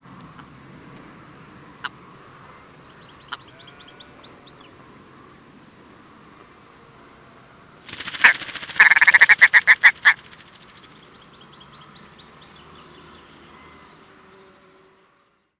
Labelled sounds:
Willow Ptarmigan (Lagopus lagopus)
- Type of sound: call
- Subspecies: scotica
- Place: North York Moors National Park, North Yorkshire, United Kingdom
- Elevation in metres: 340
- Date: 2013-07-08 12:03
- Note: Call of flushed bird